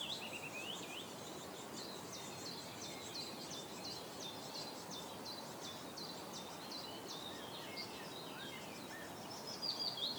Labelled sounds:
Willow Warbler (Phylloscopus trochilus)
- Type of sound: song